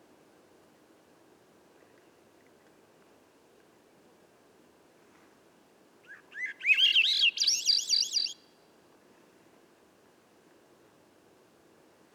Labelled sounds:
Swainson's Thrush (Catharus ustulatus)
- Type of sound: song